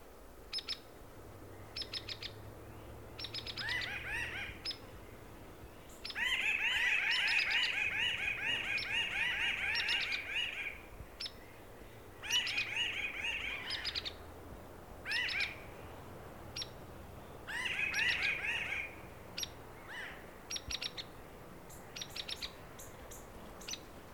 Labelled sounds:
Hairy Woodpecker (Leuconotopicus villosus)
- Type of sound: call